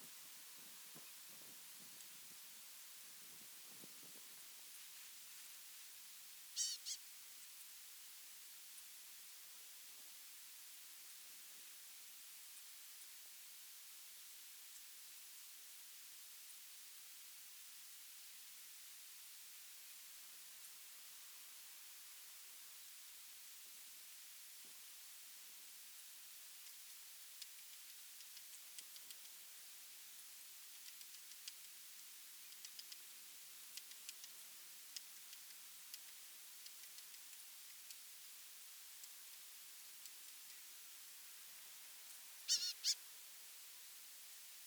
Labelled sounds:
Blue-grey Gnatcatcher (Polioptila caerulea)
- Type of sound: call